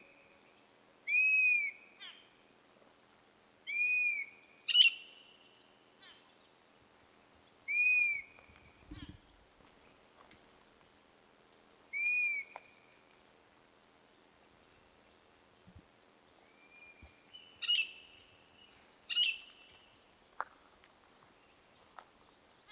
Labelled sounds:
Dusky-capped Flycatcher (Myiarchus tuberculifer)
- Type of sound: call